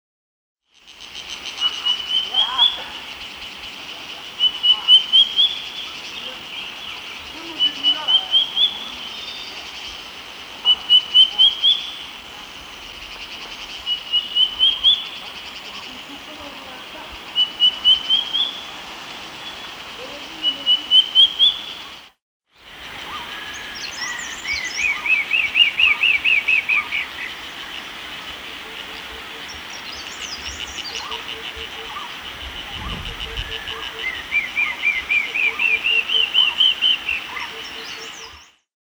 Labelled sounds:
Square-tailed Drongo-Cuckoo (Surniculus lugubris)
- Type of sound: song
- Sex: male
- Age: adult
- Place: Wangdinang camp south to Zhemgang, Trongsa, Bhutan
- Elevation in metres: 1700
- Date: 1994-05-06 13:00
- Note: Cut 2 was a display-type call where the bird opened his wings with jerky flaps revealing white wing linings and white tufts around its tarsi